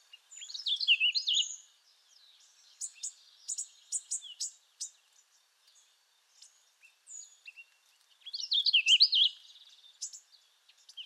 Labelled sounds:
American Bushtit (Psaltriparus minimus)
- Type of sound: call